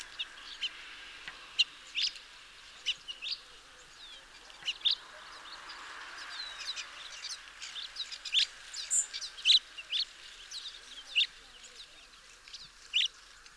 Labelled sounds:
House Finch (Haemorhous mexicanus)
- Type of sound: flight call
- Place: San Agustín Etla, San Pablo Etla, Oaxaca, Mexico
- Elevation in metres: 1700
- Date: 2021-01-03 08:00